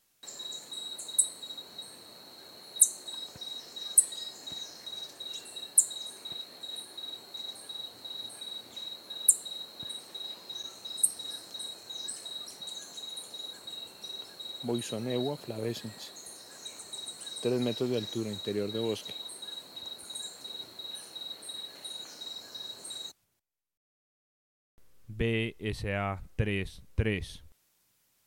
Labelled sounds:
Buff-tailed Coronet (Boissonneaua flavescens)
- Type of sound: call
- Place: Río Gazaunta cuenca alta, Miralindo, Medina, Cundinamarca, Colombia
- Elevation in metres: 1200